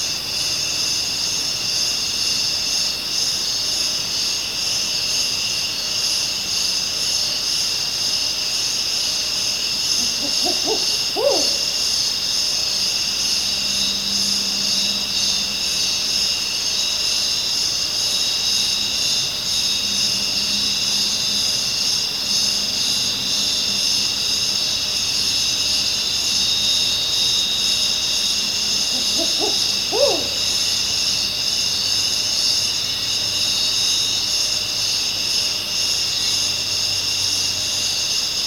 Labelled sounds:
Black-and-white Owl (Strix nigrolineata)